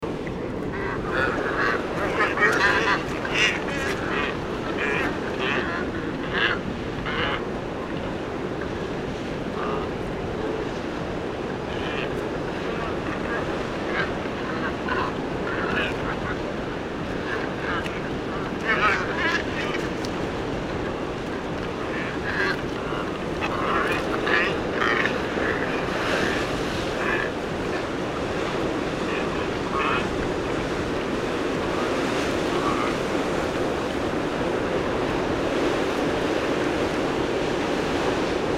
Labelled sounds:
Cape Cormorant (Phalacrocorax capensis)
- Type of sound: call
- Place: Stony Point, Betty's Bay, Western Cape, South Africa
- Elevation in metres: 0
- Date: 2015-10-06 15:30
- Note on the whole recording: calls from several birds at a large colony amongst large boulders along the shoreline. The majority of the calling was given as one member of a pair flew in to join another, though there was also some calling during disputes between neighboring pairs